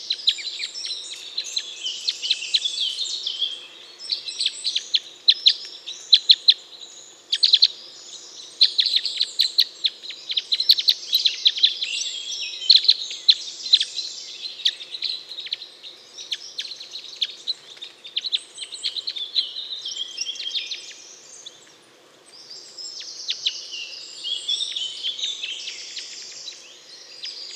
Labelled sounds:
Red Crossbill (Loxia curvirostra)
- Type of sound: alarm call, call, flight call
- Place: Gambaiseuil, Yvelines, Île-de-France, France
- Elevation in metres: 150
- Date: 2020-07-19 07:00
- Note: Excitement call N15